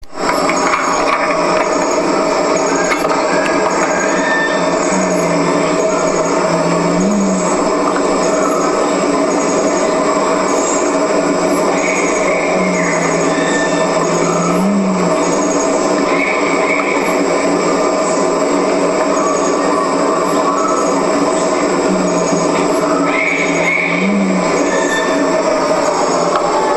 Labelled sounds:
Western Crowned Pigeon (Goura cristata)
- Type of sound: call
- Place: Waigeo, Raja Ampat Islands, West Papua, camp off of Orobiai River, Indonesia
- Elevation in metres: 400
- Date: 2012-10-26 08:49
- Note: Faint low call notes ooo-uu wooom against some (sorry) jarring background noise